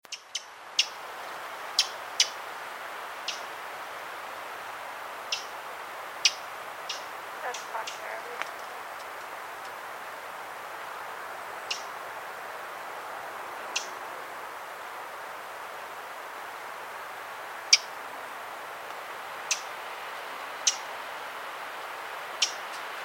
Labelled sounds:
Sooty Fox Sparrow (Passerella unalaschcensis)
- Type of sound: call
- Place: Fort Stevens SP (Coffenbury Lake), Clatsop County, Oregon, United States
- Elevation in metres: 10
- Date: 2018-11-11 15:43